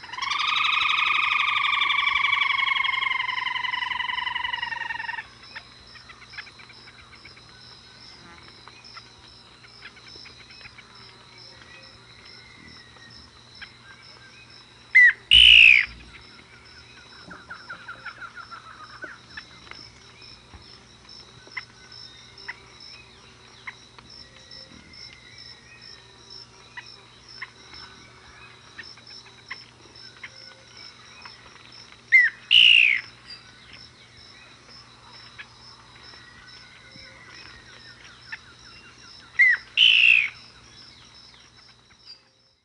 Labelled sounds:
Black-banded Crake (Laterallus fasciatus)
- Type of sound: Song